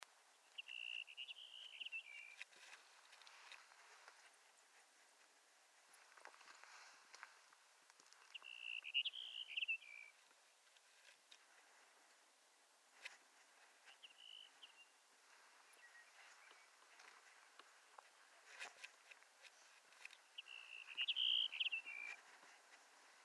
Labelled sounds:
Sagebrush Sparrow (Artemisiospiza nevadensis)
- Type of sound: song
- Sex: male
- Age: adult
- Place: Jakey Valley, White Pine County, Nevada, United States
- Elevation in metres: 1900
- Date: 2018-06-10 05:41
- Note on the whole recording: two birds singing; Ruby L Rd